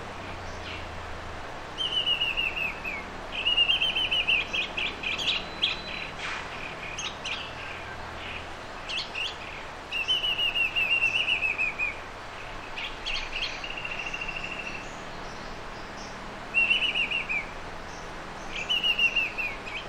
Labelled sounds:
Little Bronze Cuckoo (Chrysococcyx minutillus)
- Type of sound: song